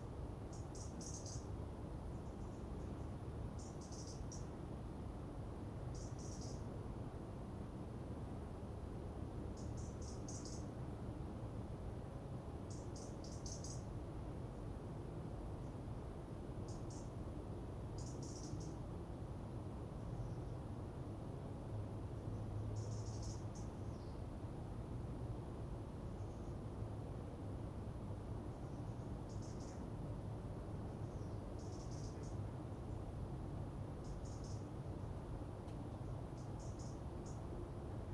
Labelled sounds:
European Robin (Erithacus rubecula)
- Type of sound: call